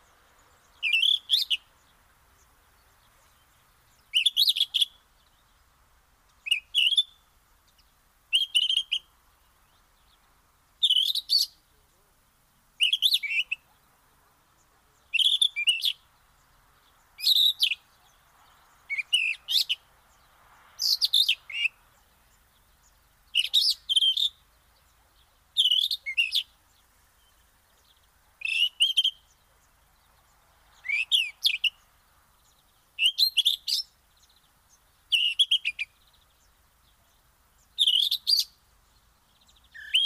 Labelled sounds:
Rufous-tailed Scrub Robin (Cercotrichas galactotes)
- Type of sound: song